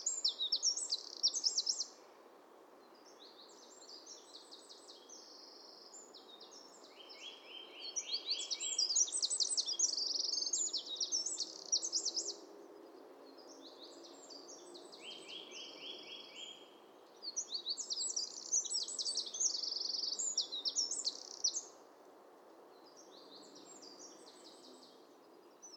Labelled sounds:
Eurasian Wren (Troglodytes troglodytes)
- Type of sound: song